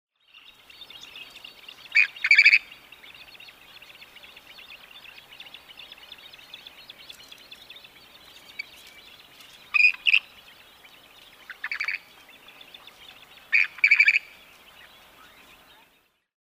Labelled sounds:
Western Grebe (Aechmophorus occidentalis)
- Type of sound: call
- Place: Otay Lakes, San Diego Co., California, United States
- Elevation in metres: 140
- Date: 2019-08-17 07:18